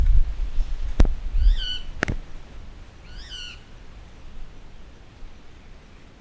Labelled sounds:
Mountain Oriole (Oriolus percivali)
- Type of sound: call
- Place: Castle Lodge Mount Kenya, Kenya
- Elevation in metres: 2100
- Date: 2023-04-03 16:30
- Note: Not seen by me